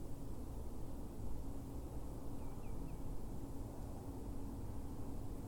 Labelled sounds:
Common Greenshank (Tringa nebularia)
- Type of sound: call, flight call, nocturnal flight call
- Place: Flamborough, East Riding of Yorkshire, England, United Kingdom
- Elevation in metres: 50
- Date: 2021-08-12 22:10